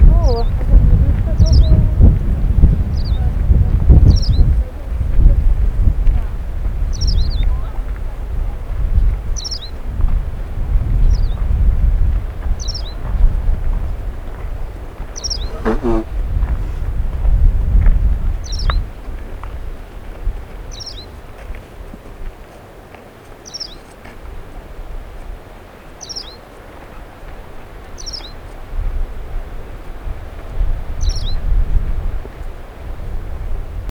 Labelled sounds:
Berthelot's Pipit (Anthus berthelotii)
- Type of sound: call